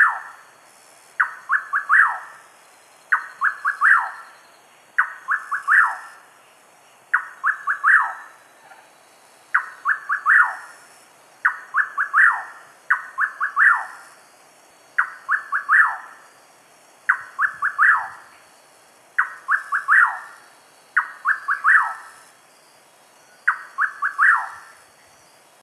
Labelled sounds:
Rufous Nightjar (Antrostomus rufus)
- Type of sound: song